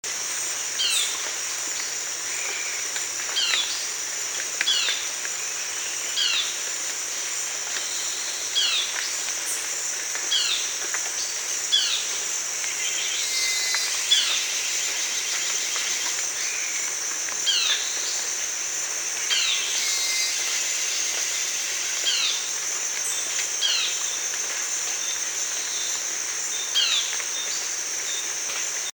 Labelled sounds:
Dusky-chested Flycatcher (Myiozetetes luteiventris)
- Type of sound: call
- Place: Humaitá, AM. Sítio Boa Fé, Brazil
- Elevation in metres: 60
- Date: 2003-03-31 09:19